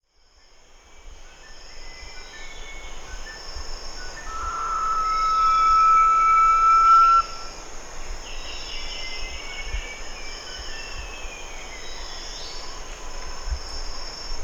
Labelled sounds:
Black-crowned Pitta (Erythropitta ussheri)
- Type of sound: song
- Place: Danum Valley, Sabah, Borneo, Malaysia
- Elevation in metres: 300